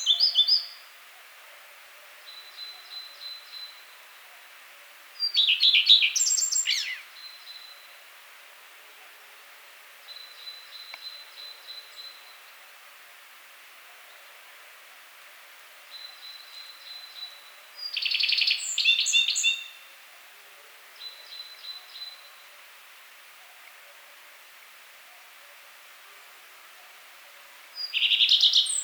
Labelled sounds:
Common Redstart (Phoenicurus phoenicurus)
- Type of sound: song